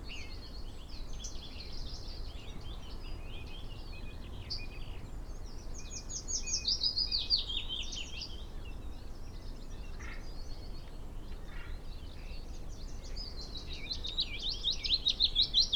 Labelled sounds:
Willow Warbler (Phylloscopus trochilus)
- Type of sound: song